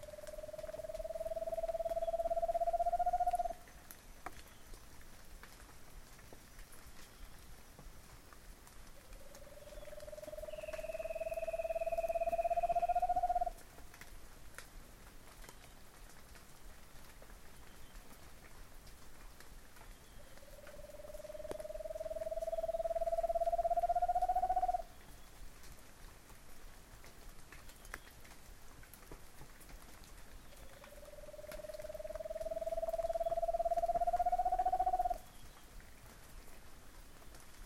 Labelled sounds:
Undulated Antpitta (Grallaria squamigera)
- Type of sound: song